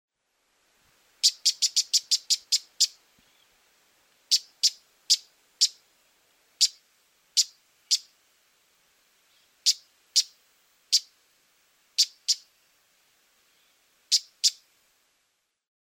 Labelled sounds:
White-banded Mockingbird (Mimus triurus)
- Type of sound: alarm call
- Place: Bajos Submeridionales (Estancia Isleta Linda)_San Bernardo, Departamento 9 de Julio, Santa Fe, Argentina
- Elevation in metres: 9